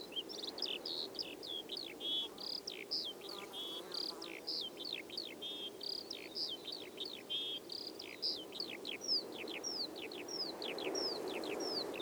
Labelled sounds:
Eurasian Skylark (Alauda arvensis)
- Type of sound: song